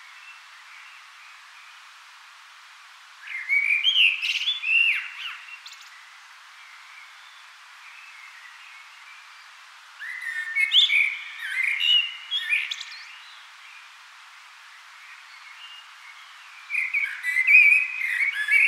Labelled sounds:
Common Blackbird (Turdus merula)
- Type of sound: song